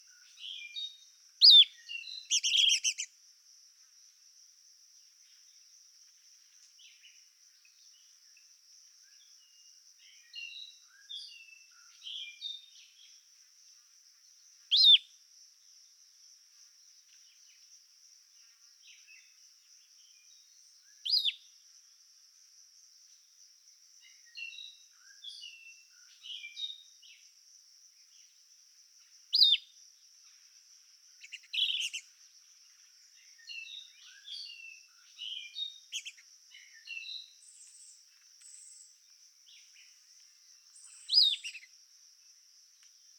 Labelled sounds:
Caribbean Elaenia (Elaenia martinica)
- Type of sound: call
- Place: S of Cozumel town, Cozumel Is., Quintana Roo, Mexico
- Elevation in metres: 10
- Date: 2016-08-12 08:00
- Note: calls and interaction calls between two birds